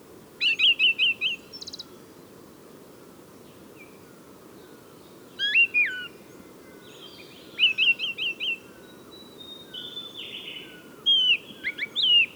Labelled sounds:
Grey-winged Blackbird (Turdus boulboul)
- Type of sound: song